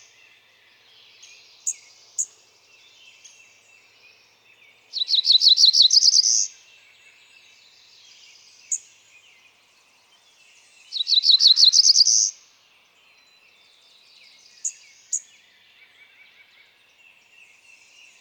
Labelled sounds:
Cerulean Warbler (Setophaga cerulea)